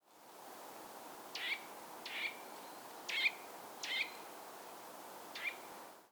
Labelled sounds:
Eurasian Nuthatch (Sitta europaea)
- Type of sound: call
- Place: Bludesch, Bludenz, Vorarlberg, Austria
- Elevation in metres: 600
- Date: 2021-12-22 12:00